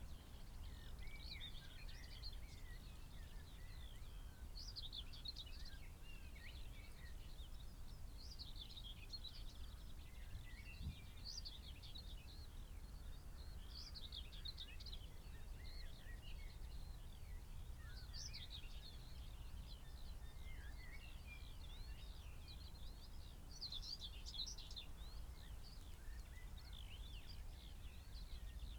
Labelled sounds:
Common Whitethroat (Curruca communis)
- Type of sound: song